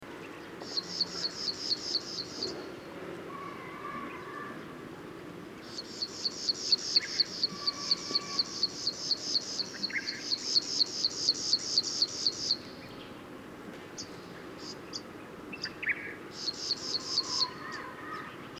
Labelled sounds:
Delicate Prinia (Prinia lepida)
- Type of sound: song
- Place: Wadi Ghul, Oman
- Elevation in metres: 1000
- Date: 2010-01-27 10:00
- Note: Bird not seen, close to school, lovely spot but where have the Long-billed Pipits gone to?